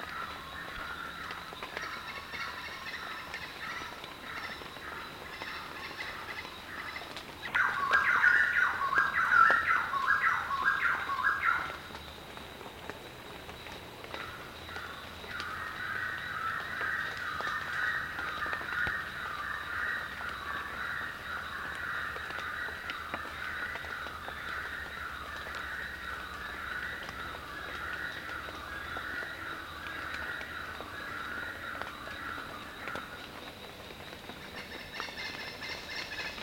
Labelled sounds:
Chestnut Wood Quail (Odontophorus hyperythrus)
- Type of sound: song